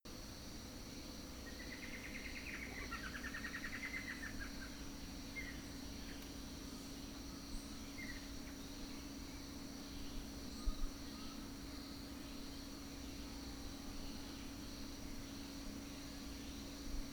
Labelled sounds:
Large-billed Antwren (Herpsilochmus longirostris)
- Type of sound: call, song
- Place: Condomínio Mansões do Araguaia - Nova Crixás, Goiás, Brazil
- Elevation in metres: 240
- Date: 2023-10-15 6:08